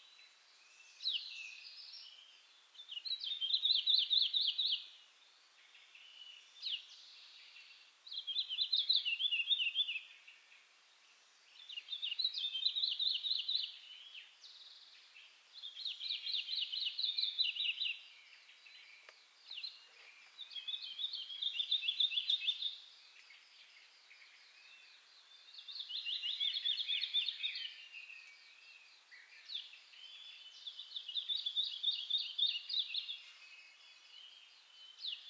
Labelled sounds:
Painted Whitestart (Myioborus pictus)
- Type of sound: dawn song